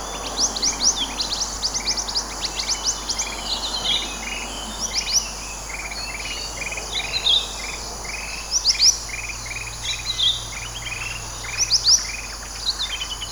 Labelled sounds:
Scarlet Minivet (Pericrocotus speciosus)
- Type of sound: male singing